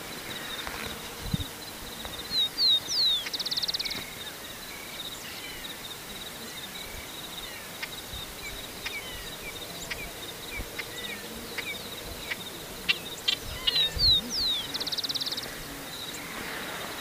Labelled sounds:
Ticking Doradito (Pseudocolopteryx citreola)
- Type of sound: song